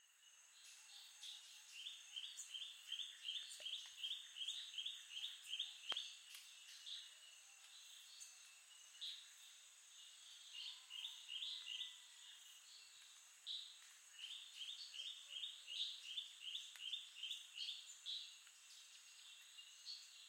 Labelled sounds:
Sharpe's Apalis (Apalis sharpii)
- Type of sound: song
- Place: Wulki Farm, Careysburg, Montserrado, Liberia
- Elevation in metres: 30
- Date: 2015-08-24 12:15
- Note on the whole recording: Apparently quite a bit away from known range, but well seen. Probably a pair. Same bird(s) as XC270261